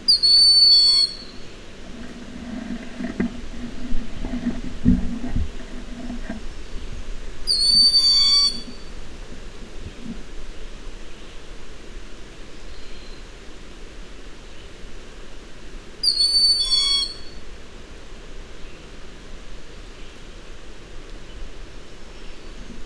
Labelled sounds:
Broad-winged Hawk (Buteo platypterus)